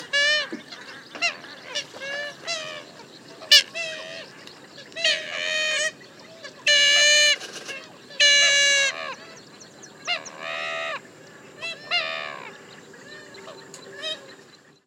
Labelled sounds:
Grey-headed Swamphen (Porphyrio poliocephalus)
- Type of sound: call
- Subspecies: viridis
- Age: adult
- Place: Tram Chim National Park, Vietnam
- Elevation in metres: 0
- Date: 2024-01-07 08:00